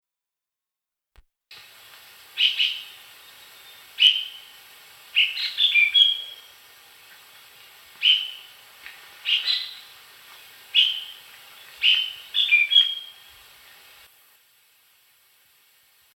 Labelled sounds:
Chestnut Bulbul (Hemixos castanonotus)
- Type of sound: song
- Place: Tam Dao, Vietnam